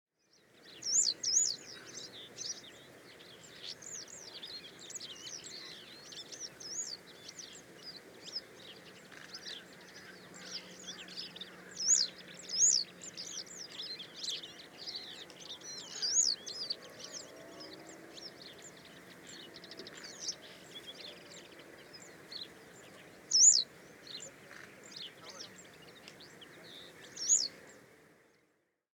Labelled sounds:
Western Yellow Wagtail (Motacilla flava)
- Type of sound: song
- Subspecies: flava
- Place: Saint-Froult, Charente-Maritime, Nouvelle-Aquitaine, France
- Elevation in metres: 0
- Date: 2024-04-06 15:40